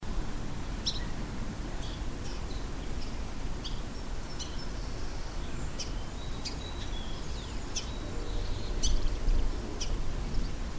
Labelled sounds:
Song Sparrow (Melospiza melodia)
- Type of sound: call
- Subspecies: melodia
- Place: Yard, Croton, New York, United States
- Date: 2015-04-05 09:10